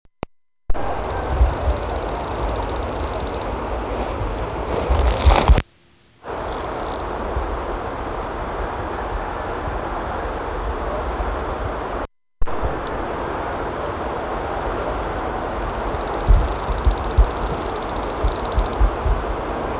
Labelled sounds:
Pale-tailed Canastero (Asthenes huancavelicae)
- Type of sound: dawn song
- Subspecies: usheri
- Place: Road to Andahuaylas, below Abancay, Peru
- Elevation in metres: 1795
- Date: 2008-08-16 06:00